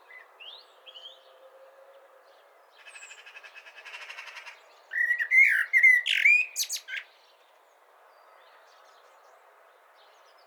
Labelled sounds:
Common Blackbird (Turdus merula)
- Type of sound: song